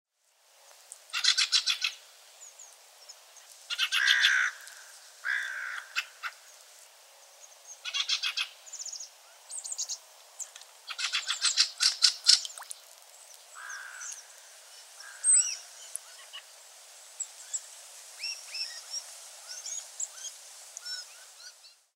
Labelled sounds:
Fieldfare (Turdus pilaris)
- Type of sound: call
- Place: Lümanda vald, Saaremaa, Estonia
- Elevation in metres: 0
- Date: 2017-10-17 10:45